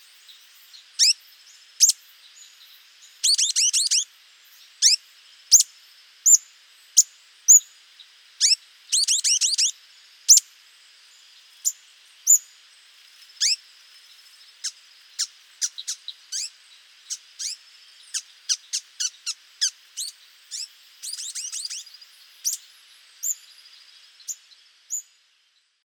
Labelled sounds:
Saw-billed Hermit (Ramphodon naevius)